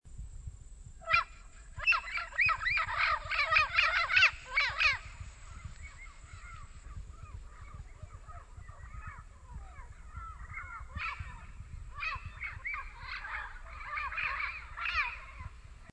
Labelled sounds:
Turquoise-fronted Amazon (Amazona aestiva)
- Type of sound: call
- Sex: female, male
- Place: Laguna Blanca, San Pedro, Paraguay
- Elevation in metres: 200
- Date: 2002-01-16 19:00
- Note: First part: calls of a flying group of seven parrots. Second part: calls of five perched parrots, as two continued flying. Cerrado woodland